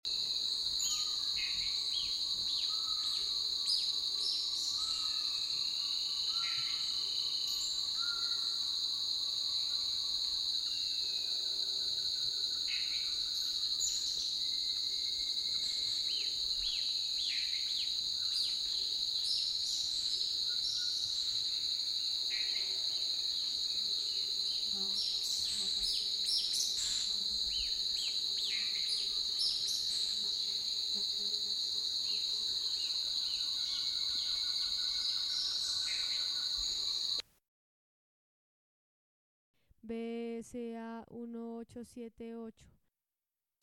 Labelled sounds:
Golden-headed Manakin (Ceratopipra erythrocephala)